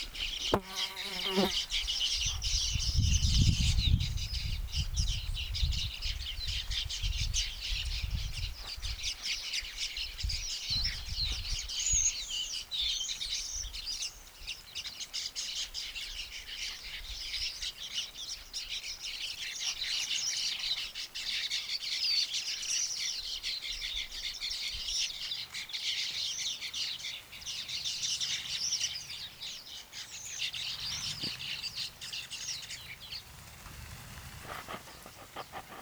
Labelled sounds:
Red-billed Quelea (Quelea quelea)
- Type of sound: call